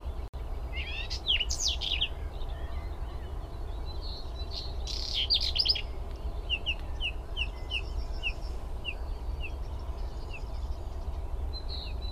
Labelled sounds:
Whinchat (Saxicola rubetra)
- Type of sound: call, song
- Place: Dahme-Spreewald (near Heidesee), Brandenburg, Germany
- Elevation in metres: 30
- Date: 2014-05-06 05:37